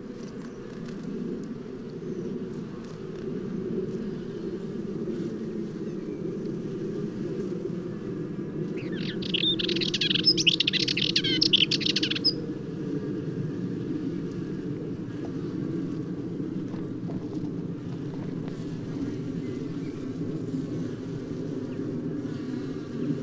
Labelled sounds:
Sardinian Warbler (Curruca melanocephala)